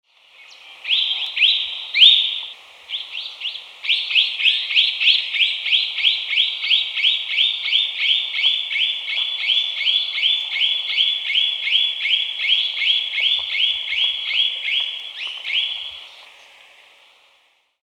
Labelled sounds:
Grey-headed Parakeet (Psittacula finschii)
- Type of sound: call
- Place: Kazunma, Myanmar
- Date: 2003-12-25